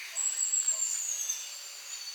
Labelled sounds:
Arrowhead Piculet (Picumnus minutissimus)
- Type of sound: song
- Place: Meerzorg, Meerzorg, Commewijne, Suriname
- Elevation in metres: 10
- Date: 2019-03-02 00:00